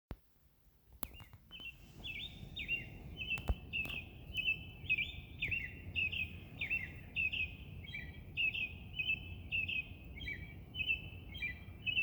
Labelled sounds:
American Robin (Turdus migratorius)
- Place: Montclair, Essex County, New Jersey, United States
- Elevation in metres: 130
- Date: 2021-04-21 05:30
- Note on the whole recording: Can be heard early in the morning through bed room window